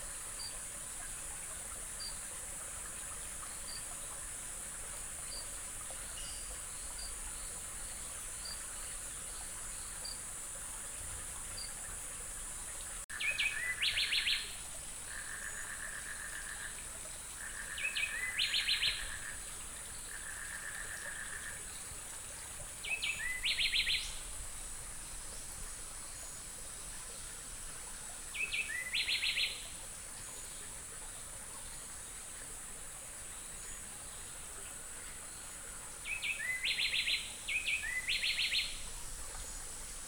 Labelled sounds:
White-breasted Wood Wren (Henicorhina leucosticta)
- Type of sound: song